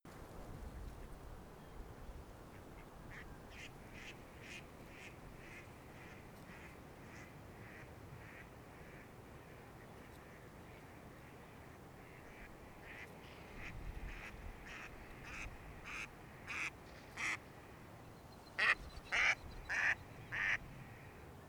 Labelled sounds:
Mallard (Anas platyrhynchos)
- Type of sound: call, flight call
- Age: adult
- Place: Gmina Rydzyna (near Kłoda), leszczyński, Wielkopolskie, Poland
- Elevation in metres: 80
- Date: 2021-03-16 14:30
- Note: Small gravel pit adjacent to coniferous forest. Recorder Zoom H1N. No edit